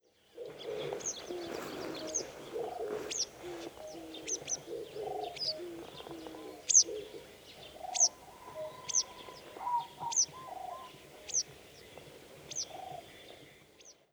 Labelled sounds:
Eastern Yellow Wagtail (Motacilla tschutschensis)
- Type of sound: flight call
- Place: Muraviovka Park, Russian Federation
- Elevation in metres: 120
- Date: 2016-05-24 06:11